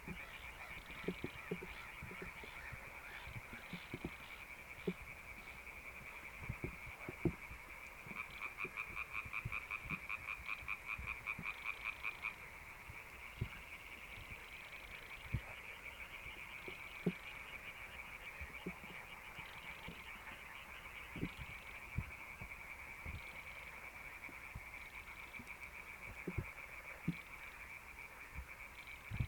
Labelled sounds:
Baillon's Crake (Zapornia pusilla)
- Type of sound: song
- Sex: male
- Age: adult
- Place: Arrondissement d'Abbeville (near Ponthoile), Somme, Hauts-de-France, France
- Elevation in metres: 0
- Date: 2021-05-29 00:01
- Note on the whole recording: Two singing males witch responding to each other. A playback was used between the fifth and the sixth second